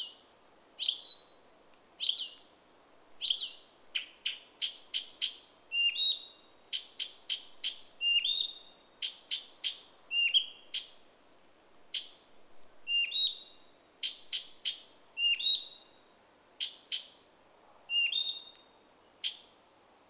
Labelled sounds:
Blyth's Reed Warbler (Acrocephalus dumetorum)